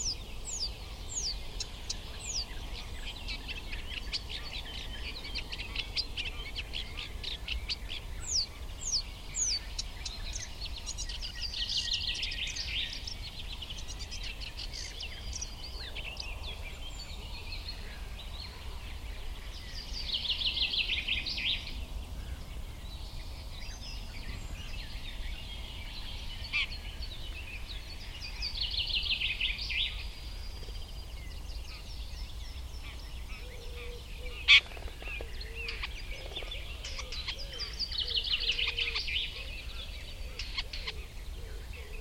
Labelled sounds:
Red-backed Shrike (Lanius collurio)